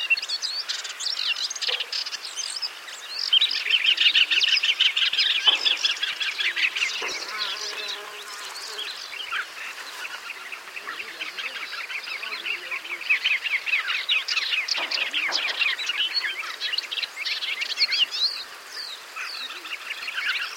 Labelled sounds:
Great Spotted Cuckoo (Clamator glandarius)
- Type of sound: call